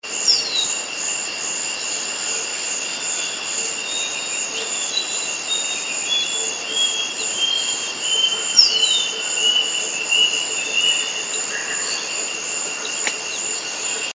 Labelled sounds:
Tambourine Dove (Turtur tympanistria)
- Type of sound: song
- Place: Ashanti Forest Region, Ghana
- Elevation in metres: 300
- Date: 2010-03-05
- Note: Recorded in thick forest, the bird is really in the background but the long drawn out finish is audible